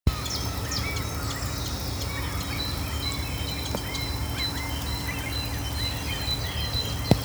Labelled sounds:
Common Chiffchaff (Phylloscopus collybita)
- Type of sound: Sweeo-caller, call
- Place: Schleswig-Holstein (near Kronshagen), Schleswig-Holstein, Germany
- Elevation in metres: 30
- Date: 2017-04-26 11:00
- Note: Sweeo-caller, giving very short and weak calls while moving through bushes and low in trees . Called 'swee-o' also